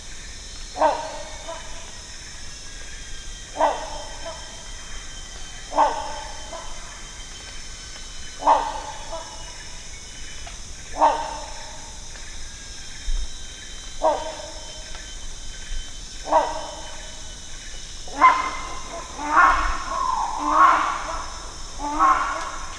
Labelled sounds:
Rhinoceros Hornbill (Buceros rhinoceros)
- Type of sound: call